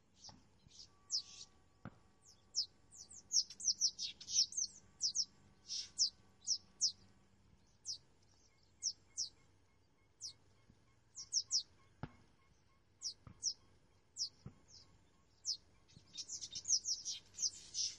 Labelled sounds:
Black-headed Weaver (Ploceus melanocephalus)